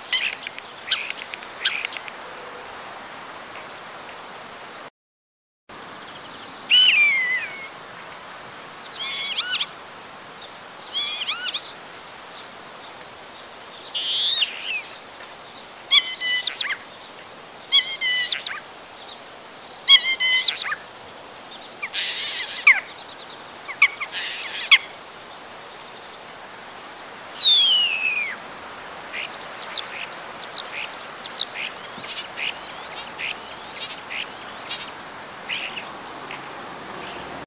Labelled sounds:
Common Starling (Sturnus vulgaris)
- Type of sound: song